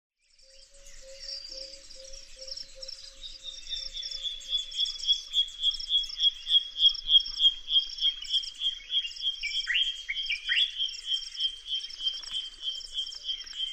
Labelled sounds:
Olive-green Camaroptera (Camaroptera chloronota)
- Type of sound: song
- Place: Abrafo Forest, Ghana
- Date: 2022-03-24 06:00